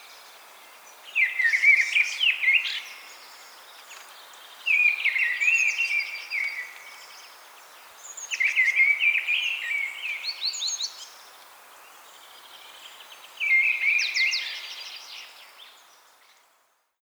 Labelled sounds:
Mistle Thrush (Turdus viscivorus)
- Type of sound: song